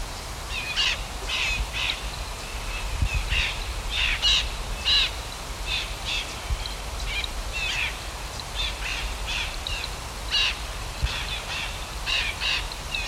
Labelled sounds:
Golden-plumed Parakeet (Leptosittaca branickii)
- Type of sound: call